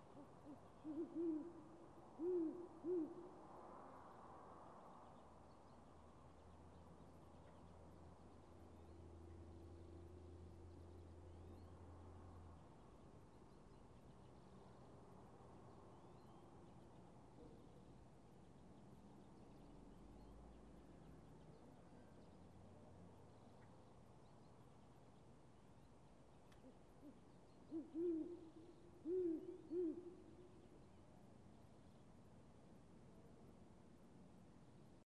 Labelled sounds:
Great Horned Owl (Bubo virginianus)
- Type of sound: call